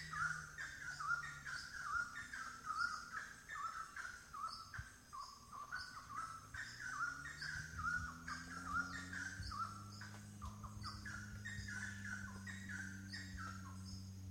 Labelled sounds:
Brown Wood Rail (Aramides wolfi)